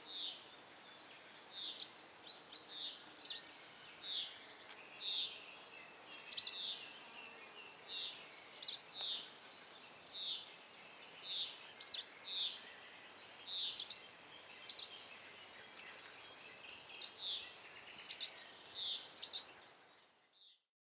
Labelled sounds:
Green Warbler (Phylloscopus nitidus)
- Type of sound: call